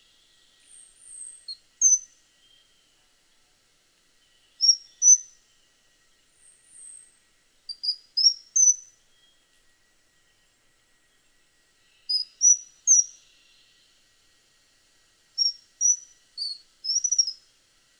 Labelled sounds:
Lompobattang Flycatcher (Ficedula bonthaina)
- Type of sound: song